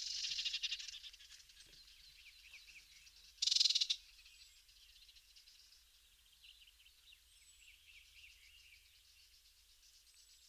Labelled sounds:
Melodious Warbler (Hippolais polyglotta)
- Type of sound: alarm call